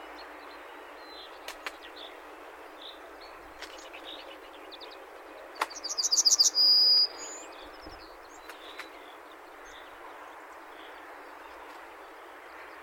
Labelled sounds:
Yellowhammer (Emberiza citrinella)
- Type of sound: song